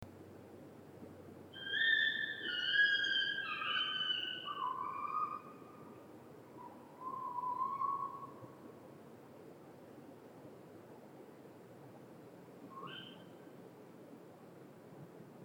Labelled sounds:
Tawny Owl (Strix aluco)
- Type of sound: call
- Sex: female
- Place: Augsburg, Siebenbrunn-Süd north, Germany
- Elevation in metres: 500
- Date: 2017-09-27 19:30